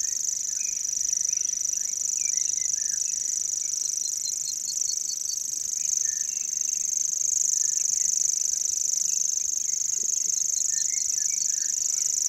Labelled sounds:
Common Grasshopper Warbler (Locustella naevia)
- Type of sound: song